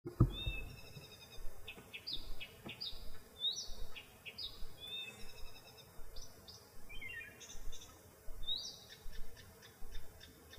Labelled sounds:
Blyth's Reed Warbler (Acrocephalus dumetorum)
- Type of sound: song
- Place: Orust Municipality, Västra Götaland County, Sweden
- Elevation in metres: 30
- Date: 2014-06-06 00:30
- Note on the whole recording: A lightly drizzle was falling during the recording